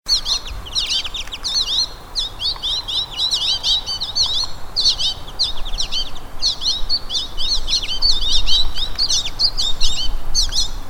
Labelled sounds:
American Goldfinch (Spinus tristis)
- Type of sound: call
- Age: nestling
- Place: Rocky Point Bird Observatory, Metchosin, Vancouver Island, BC, Canada
- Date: 2012-08-20 09:49
- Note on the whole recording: mostly juveniles Recorded on a Marantz PMD661 recorder using a Sennheiser ME66 microphone